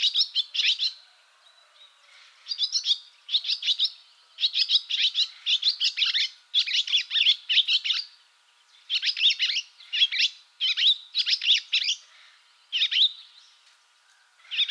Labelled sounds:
Barn Swallow (Hirundo rustica)
- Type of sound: song